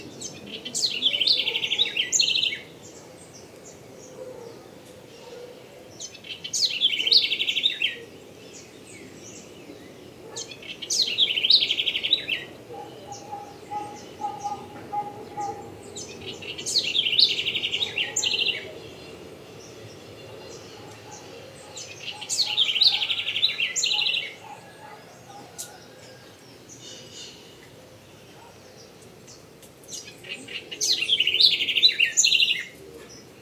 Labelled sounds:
House Wren (Troglodytes aedon)
- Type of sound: song
- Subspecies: musculus
- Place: Caxambu, Minas Gerais, Brazil
- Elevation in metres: 900
- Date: 2022-09-13 08:40